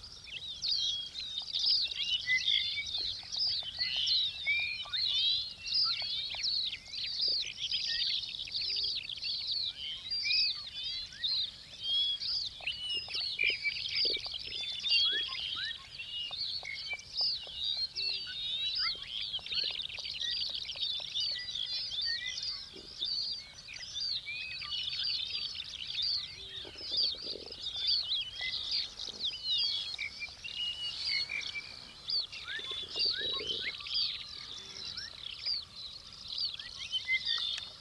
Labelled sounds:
Dupont's Lark (Chersophilus duponti)
- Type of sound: song